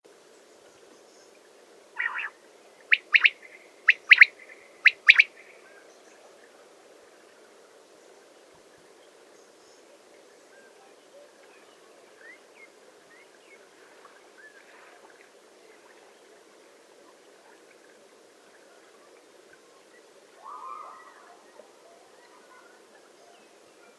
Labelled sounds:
Common Quail (Coturnix coturnix)
- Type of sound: song
- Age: adult
- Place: Skjellbreid, Lierne, Trøndelag, Norway
- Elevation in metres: 360
- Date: 2020-07-04 23:15